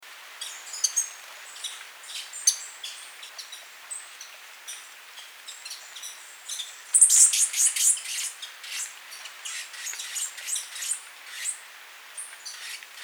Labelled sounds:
Common Bush Tanager (Chlorospingus flavopectus)
- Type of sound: call
- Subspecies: regionalis
- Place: Monteverde Cloudforest Reserve, Puntarenas, Costa Rica
- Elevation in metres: 1700
- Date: 2016-11-22 10:53